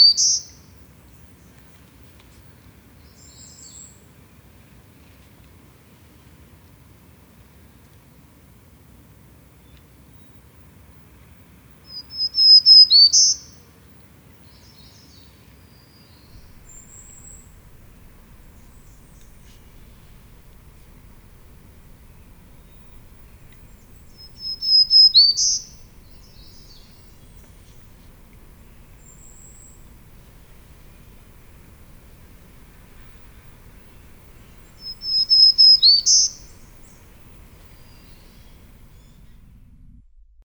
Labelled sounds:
Black-throated Green Warbler (Setophaga virens)
- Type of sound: song